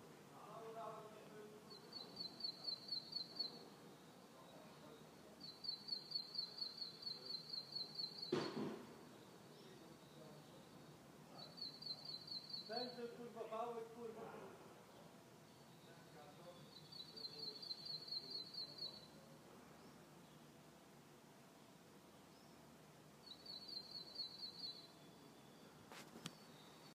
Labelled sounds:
Great Tit (Parus major)
- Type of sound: song